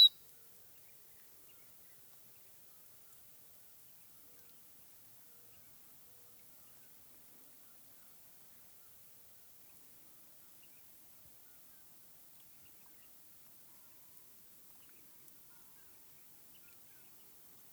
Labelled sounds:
Vermilion Flycatcher (Pyrocephalus obscurus)
- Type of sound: song